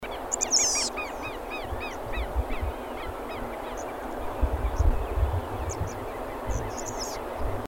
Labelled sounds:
Yellowish Pipit (Anthus lutescens)
- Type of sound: call, song
- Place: Parque Nove de Julho, São Paulo, São Paulo, Brazil
- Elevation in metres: 750
- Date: 2010-09-14 17:00
- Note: também depositado no FNJV sob número 30121